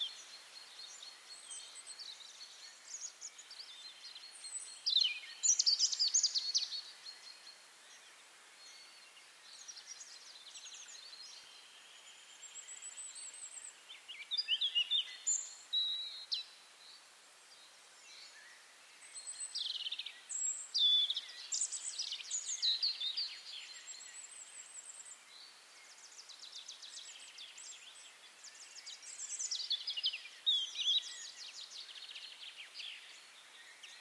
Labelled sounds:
European Robin (Erithacus rubecula)
- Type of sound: song